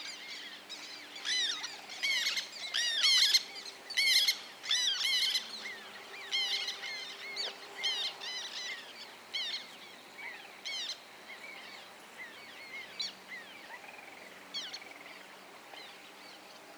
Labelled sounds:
Black Tern (Chlidonias niger)